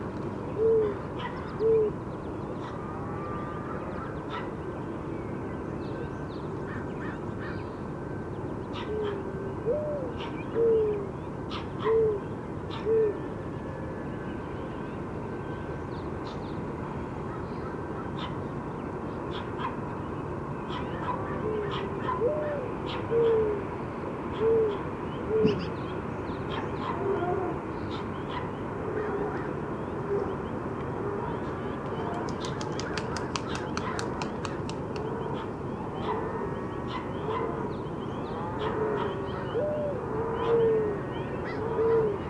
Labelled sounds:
Mourning Dove (Zenaida macroura)
- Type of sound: song
- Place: Barriere, Canada
- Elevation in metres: 380
- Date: 2019-04-12 08:00